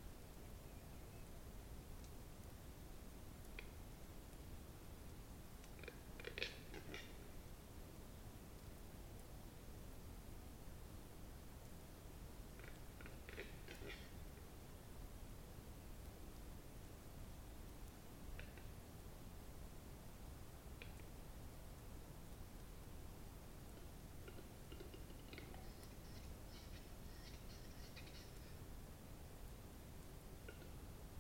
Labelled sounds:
Western Capercaillie (Tetrao urogallus)
- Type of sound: call